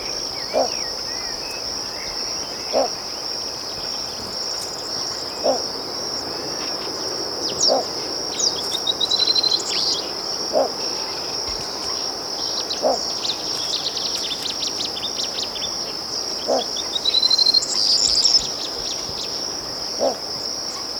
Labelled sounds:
Little Bittern (Ixobrychus minutus)
- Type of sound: song
- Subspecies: minutus
- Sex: male
- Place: Observatory (near Quarteira), Loulé, Faro, Portugal
- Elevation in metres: 0
- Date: 2021-03-27 17:19